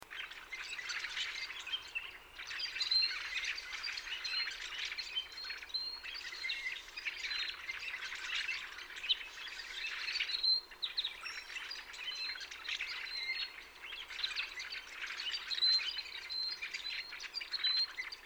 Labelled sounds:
Rusty Blackbird (Euphagus carolinus)
- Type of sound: song
- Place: Pedricktown, NJ, United States
- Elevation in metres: 0
- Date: 2014-04-06 09:00